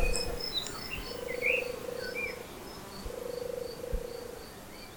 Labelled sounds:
European Turtle Dove (Streptopelia turtur)
- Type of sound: song
- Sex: male
- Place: Jelesnicka klisura, (near Čukljenik), Nišavski okrug, Serbia
- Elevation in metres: 400
- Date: 2017-06-15 09:00